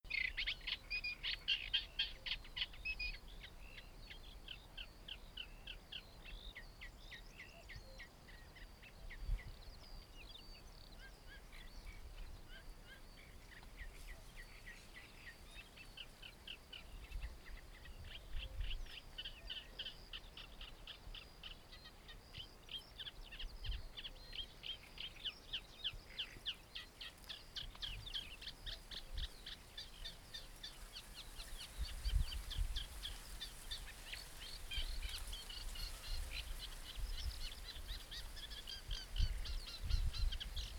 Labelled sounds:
Sedge Warbler (Acrocephalus schoenobaenus)
- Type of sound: song
- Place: Gmina Góra (near Radosław), górowski, Dolnośląskie, Poland
- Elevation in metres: 80
- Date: 2020-05-19 19:10
- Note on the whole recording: Large meadows complex in small river valley with small red beds along the gravel road and with scattered willows. Recorder Zoom H1n. No edit. Windy